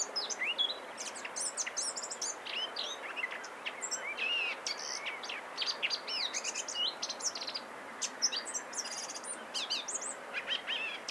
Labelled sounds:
Eurasian Blackcap (Sylvia atricapilla)